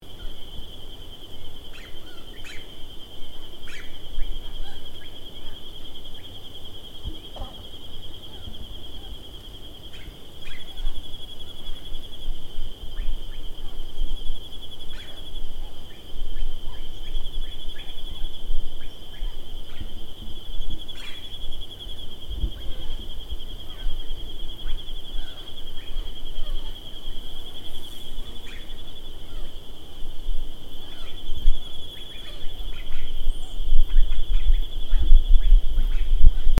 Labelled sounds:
Russet-backed Oropendola (Psarocolius angustifrons)
- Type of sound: song
- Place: Heliconia, Antioquia, Colombia
- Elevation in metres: 1700
- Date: 2017-06-29 10:00